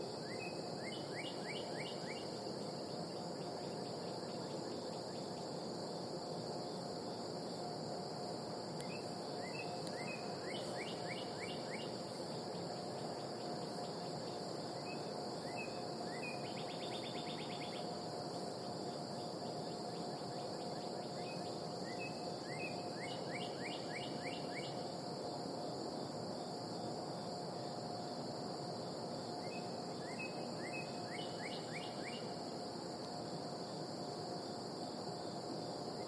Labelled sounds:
Northern Cardinal (Cardinalis cardinalis)